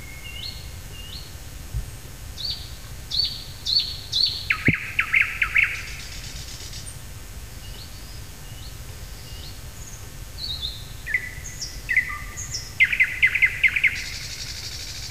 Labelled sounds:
Thrush Nightingale (Luscinia luscinia)
- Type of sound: song